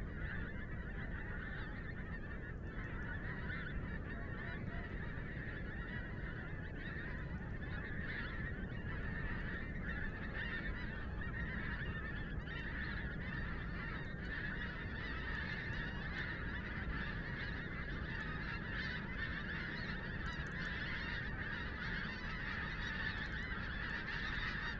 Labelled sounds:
Pink-footed Goose (Anser brachyrhynchus)